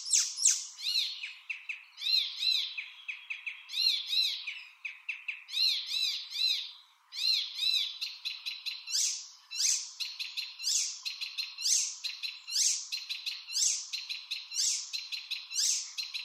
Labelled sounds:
Icterine Warbler (Hippolais icterina)
- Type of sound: song